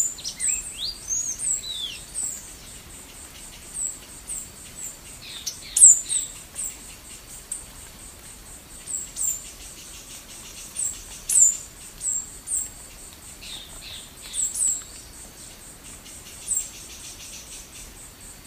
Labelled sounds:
Black-goggled Tanager (Trichothraupis melanops)
- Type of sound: song